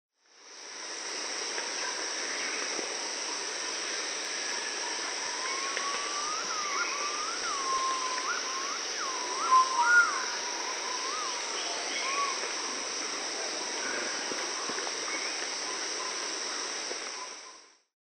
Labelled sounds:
Sri Lanka Green Pigeon (Treron pompadora)